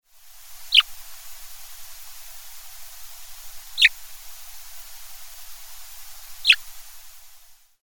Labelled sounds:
Rufous-banded Miner (Geositta rufipennis)
- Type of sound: call
- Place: PN Quebrada del Condorito, Cordoba, Argentina
- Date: 2007-05-31